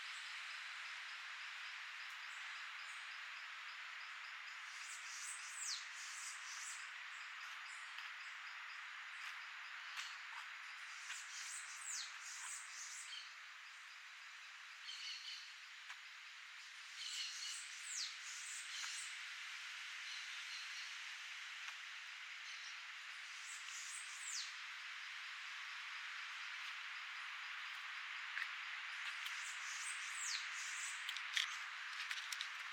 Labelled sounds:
Bananaquit (Coereba flaveola)
- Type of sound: song